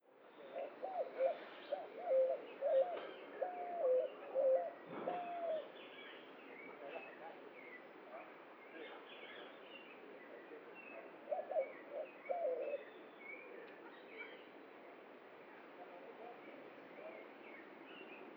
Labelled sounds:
White-winged Dove (Zenaida asiatica)
- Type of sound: song
- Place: Santa Ana, Provincia de San José (United World College Costa Rica), Costa Rica
- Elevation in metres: 900
- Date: 2013-04-29 11:30
- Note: From an older recording - lacking additional notes (seen or not, distance, equipment used etc.). This is a clip from a 1+ min recording. .wav file is available on request